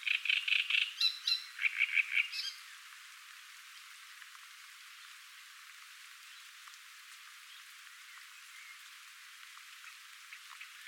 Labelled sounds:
Great Reed Warbler (Acrocephalus arundinaceus)
- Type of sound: song